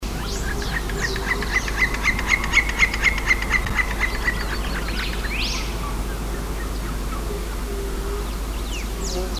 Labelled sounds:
Green-barred Woodpecker (Colaptes melanochloros)
- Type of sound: call
- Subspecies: leucofrenatus
- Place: Tucumán: Quilmes road, Argentina
- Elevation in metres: 1777
- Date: 2019-11-05 07:40